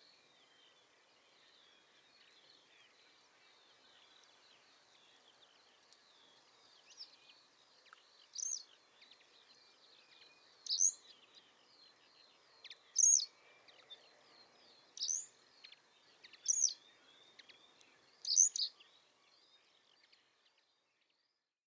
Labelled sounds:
Western Yellow Wagtail (Motacilla flava)
- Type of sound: song